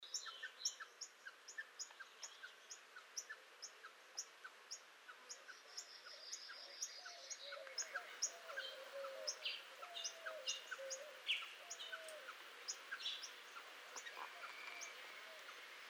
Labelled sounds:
Northern Cardinal (Cardinalis cardinalis)
- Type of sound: call
- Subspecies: superbus
- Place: Portal, Arizona, United States
- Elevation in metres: 1400
- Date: 2015-06-01 08:16
- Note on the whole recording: very soft 'tok' interaction notes along with regular soft chips and occasional hard chips between a pair of Northern Cardinals 3m up in a hackberry thicket